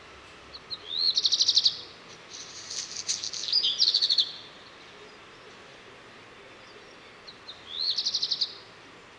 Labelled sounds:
Black Redstart (Phoenicurus ochruros)
- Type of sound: song
- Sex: male
- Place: Arrondissement de Prades (near Villefranche-de-Conflent), Pyrénées-Orientales, Occitanie, France
- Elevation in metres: 440
- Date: 2021-03-27 14:24